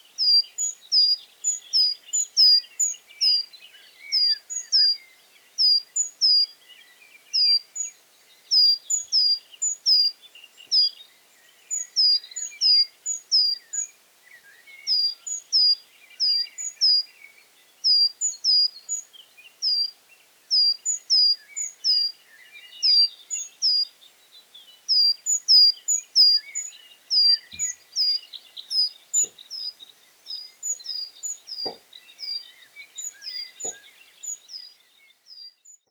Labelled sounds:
Coal Tit (Periparus ater)
- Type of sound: call